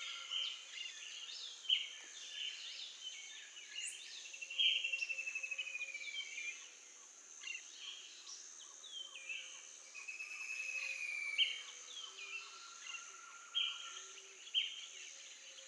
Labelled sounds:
Straight-billed Woodcreeper (Dendroplex picus)
- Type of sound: song